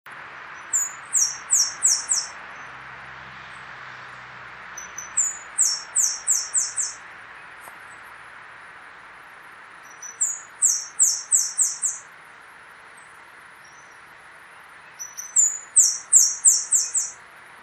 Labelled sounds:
Saffron-billed Sparrow (Arremon flavirostris)
- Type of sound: song
- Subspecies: polionotus
- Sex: male
- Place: Foz do Iguaçu, Foz do Iguaçu, Paraná, Brazil
- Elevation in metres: 180
- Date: 2017-09-21 08:11